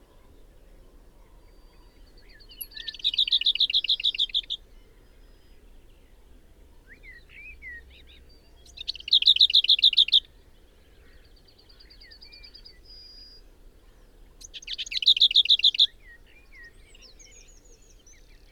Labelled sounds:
Lesser Whitethroat (Curruca curruca)
- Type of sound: song